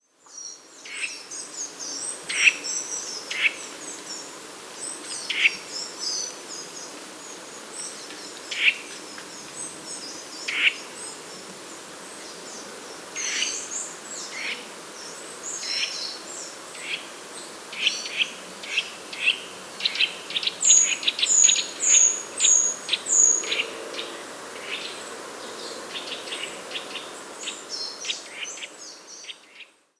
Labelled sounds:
Eurasian Nuthatch (Sitta europaea)
- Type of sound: call
- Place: Serrada di Folgaria, Trento, Trentino-Alto Adige, Italy
- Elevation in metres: 1300
- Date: 2017-08-12 08:30